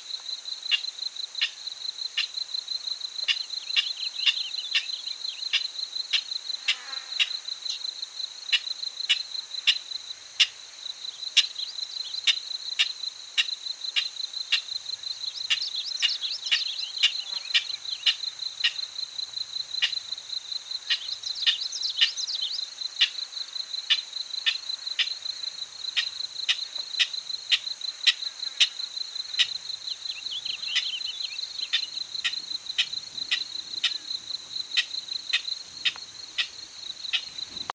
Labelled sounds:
Ridgway's Rail (Rallus obsoletus)
- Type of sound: call